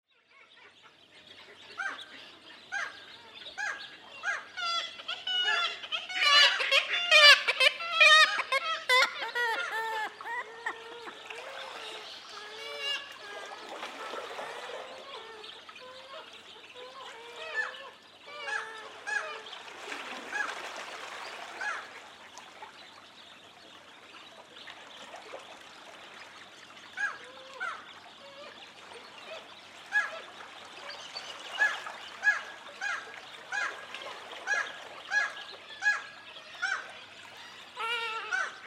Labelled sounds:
Black-legged Kittiwake (Rissa tridactyla)
- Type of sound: call, flight call
- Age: juvenile
- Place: Arnarstapi, West, Iceland
- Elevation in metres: 10
- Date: 2012-07-18 16:00